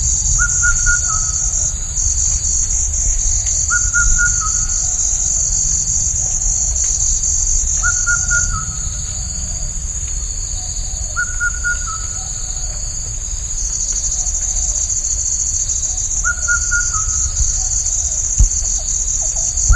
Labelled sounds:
Indian Cuckoo (Cuculus micropterus)
- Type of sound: song